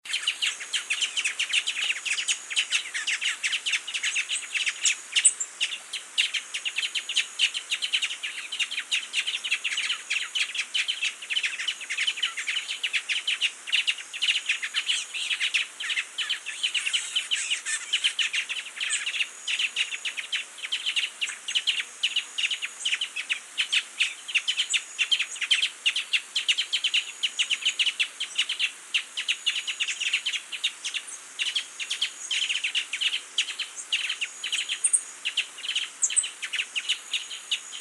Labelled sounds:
Brazilian Tanager (Ramphocelus bresilia)
- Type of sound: alarm call
- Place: Rio Florestão, Angra dos Reis, Rio de Janeiro, Brazil
- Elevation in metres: 5
- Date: 1997-02-19 11:15